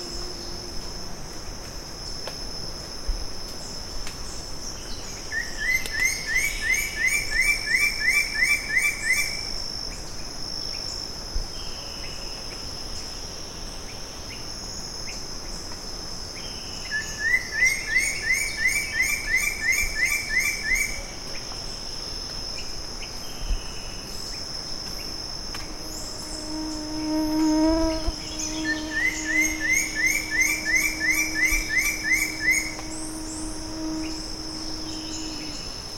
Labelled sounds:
Fulvous Antshrike (Frederickena fulva)
- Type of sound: song